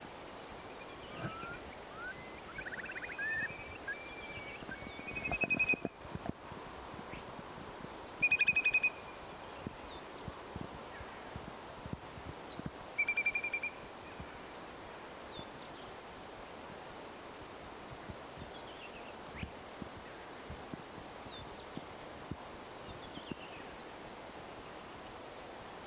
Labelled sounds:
Eurasian Whimbrel (Numenius phaeopus)
- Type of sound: flight call
- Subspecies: phaeopus
- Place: Lake Brånsjön, Vännäs, Västerbotten County, Sweden
- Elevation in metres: 70
- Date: 2013-05-07 04:20